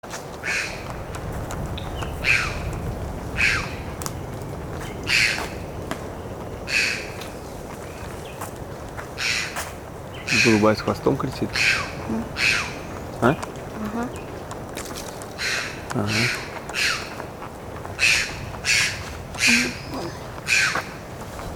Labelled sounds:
White-throated Magpie-Jay (Calocitta formosa)
- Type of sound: call
- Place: Provincia de Guanacaste, Costa Rica
- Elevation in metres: 50
- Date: 2017-01-22 08:00